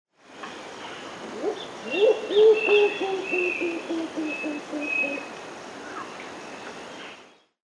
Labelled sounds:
Island Imperial Pigeon (Ducula pistrinaria)
- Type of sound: song
- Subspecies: pistrinaria
- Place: Near Tohei, Kunua District, Autonomous Region of Bougainville, Papua New Guinea
- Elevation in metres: 295
- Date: 2019-10-19 06:55